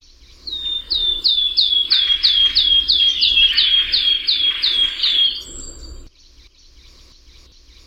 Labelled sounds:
Wood Warbler (Phylloscopus sibilatrix)
- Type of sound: call
- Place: Leivonmäki, Joutsa, Central Finland, Finland
- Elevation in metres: 130
- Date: 2007-05-13 07:00